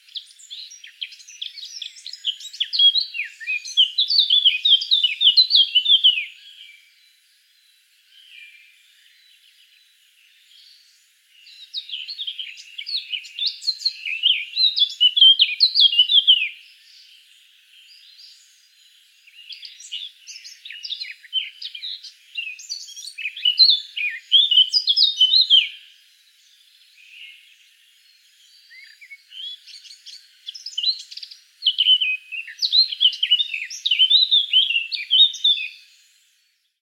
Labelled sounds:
Eurasian Blackcap (Sylvia atricapilla)
- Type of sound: song